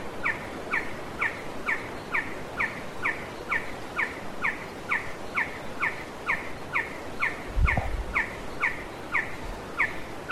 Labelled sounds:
Rufous-vented Tapaculo (Scytalopus femoralis)
- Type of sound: song